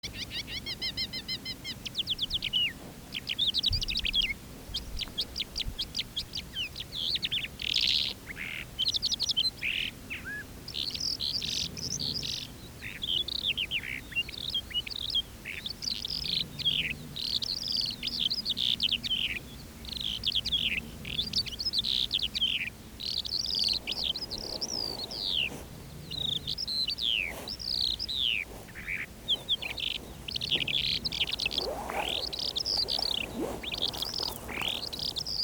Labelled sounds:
Calandra Lark (Melanocorypha calandra)
- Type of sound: song
- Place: Dubovka, Dubovskiy rayon, Volgogradskaya oblast', Russian Federation
- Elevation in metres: 60
- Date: 2017-04-17 04:00